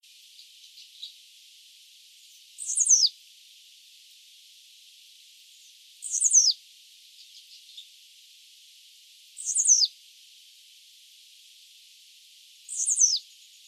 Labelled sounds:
Blue-black Grassquit (Volatinia jacarina)
- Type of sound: song
- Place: Rumi Wilco, Vilcabamba, Loja, Ecuador
- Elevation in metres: 1500
- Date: 2014-12-20 14:00